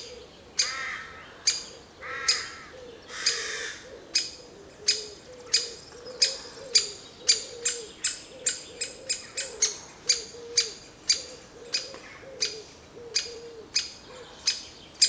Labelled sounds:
Great Spotted Woodpecker (Dendrocopos major)